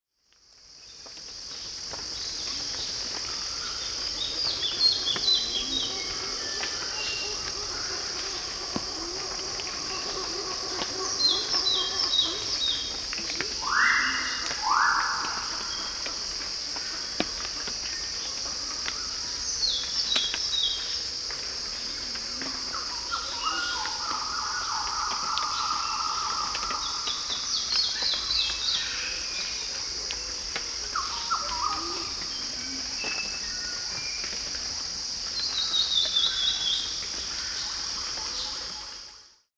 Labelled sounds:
Yellow-bellied Longbill (Toxorhamphus novaeguineae)
- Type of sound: song
- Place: near Malagufuk, Klasow Valley, Sorong, Papua Barat, Indonesia
- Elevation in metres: 100
- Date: 2019-08-18 07:30